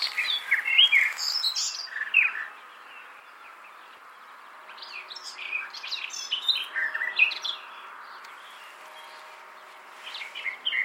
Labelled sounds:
Garden Warbler (Sylvia borin)
- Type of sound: song